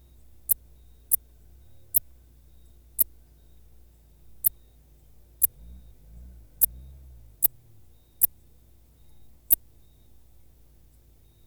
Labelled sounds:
Cyclades Marbled Bush-cricket (Eupholidoptera kykladica)
- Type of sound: calling song